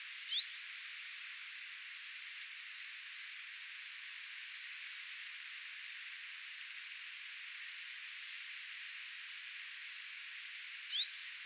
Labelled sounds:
Common Rosefinch (Carpodacus erythrinus)
- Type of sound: call
- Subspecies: grebnitskii
- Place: Baikal Ringing Station, Tankhoy, Irkutsk, Russian Federation
- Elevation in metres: 440
- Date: 2018-05-25 05:41